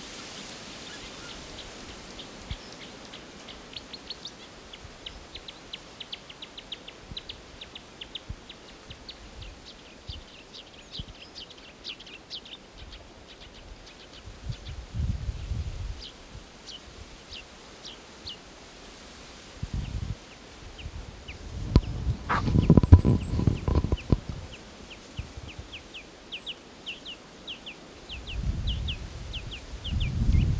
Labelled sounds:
Marsh Warbler (Acrocephalus palustris)
- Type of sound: song